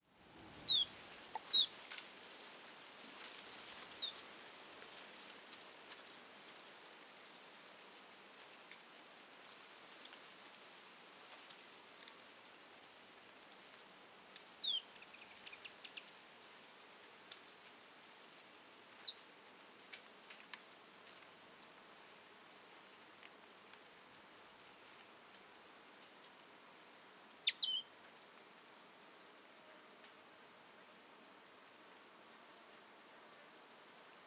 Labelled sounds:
Reunion Grey White-eye (Zosterops borbonicus)
- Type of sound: call
- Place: Bébour, Saint-Benoît, France
- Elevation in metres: 1400
- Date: 2017-10-09 10:55